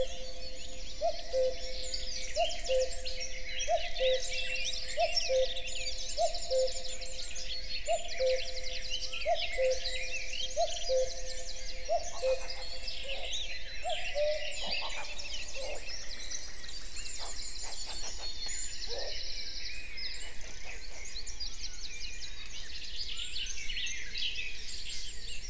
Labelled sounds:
Common Cuckoo (Cuculus canorus)